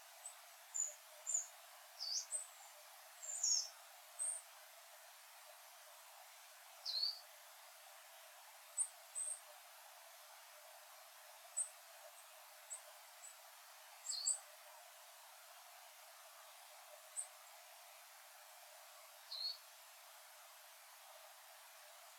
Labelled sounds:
Coal Tit (Periparus ater)
- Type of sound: call